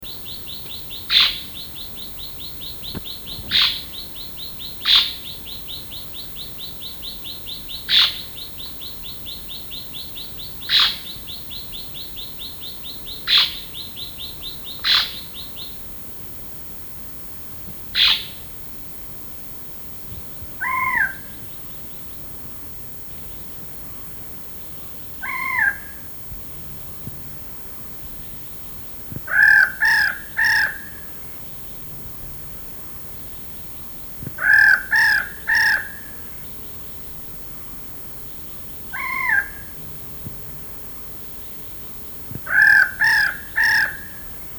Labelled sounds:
Bronze-tailed Peacock-Pheasant (Polyplectron chalcurum)
- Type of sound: song
- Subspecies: chalcurum
- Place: Sumatra, Gunung Kerinci, Indonesia
- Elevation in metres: 1800